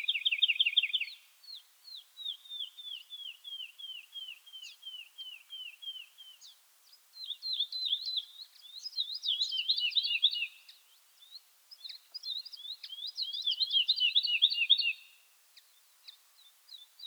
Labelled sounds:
Woodlark (Lullula arborea)
- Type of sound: song